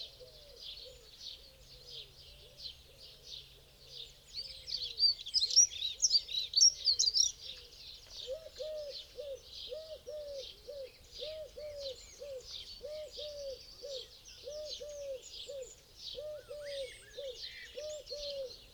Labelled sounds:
Eurasian Collared Dove (Streptopelia decaocto)
- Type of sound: call